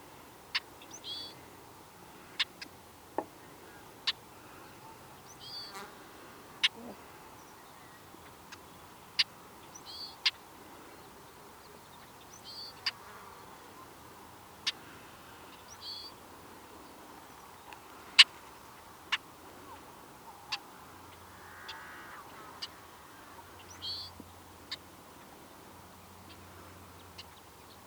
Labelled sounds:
Brewer's Blackbird (Euphagus cyanocephalus)